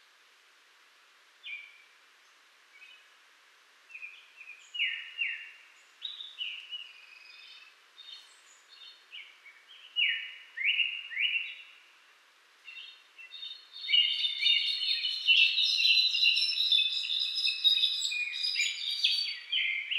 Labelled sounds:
Black Thrush (Turdus infuscatus)
- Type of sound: song